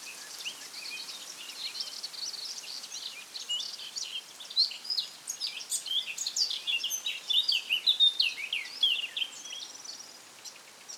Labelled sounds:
Eurasian Blackcap (Sylvia atricapilla)
- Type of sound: song